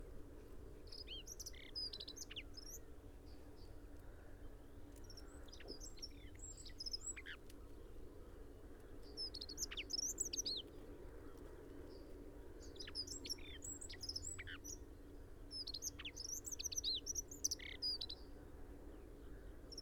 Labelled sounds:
Dunnock (Prunella modularis)
- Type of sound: song
- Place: Ryedale District (near Helperthorpe), North Yorkshire, England, United Kingdom
- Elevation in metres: 80
- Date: 2017-04-16 07:18